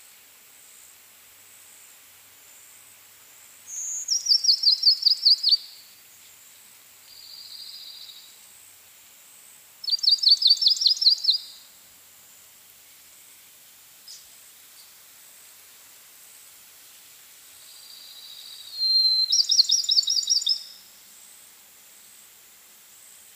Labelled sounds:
Bachman's Sparrow (Peucaea aestivalis)
- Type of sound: song